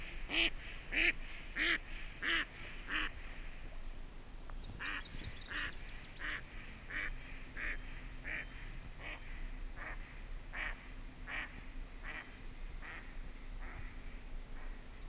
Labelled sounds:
American Black Duck (Anas rubripes)
- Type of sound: flight call
- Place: Unorganized South Nipissing District (near Sproule Township), Nipissing District, Ontario, Canada
- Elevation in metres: 440
- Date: 2023-05-28 08:30